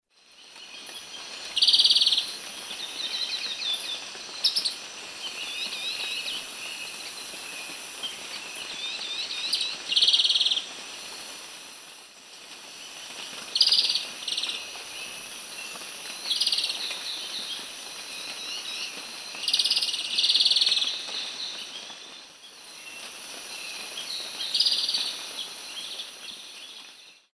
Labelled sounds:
Sapayoa (Sapayoa aenigma)
- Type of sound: call
- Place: Esmeraldas: Playa de Oro, foothill zone ca. 7 km E of village, Río Santiago, Ecuador
- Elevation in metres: 150
- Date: 1999-07-22
- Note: Moore et al. 2013: Bird Sounds of Ecuador DVD Pair in mixed species flock. Some intervals shortened